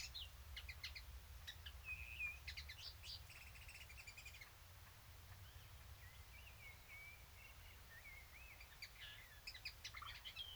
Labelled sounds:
Common Linnet (Linaria cannabina)
- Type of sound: song